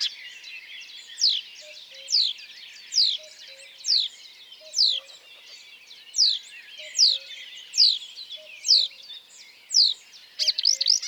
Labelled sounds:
Marsh Warbler (Acrocephalus palustris)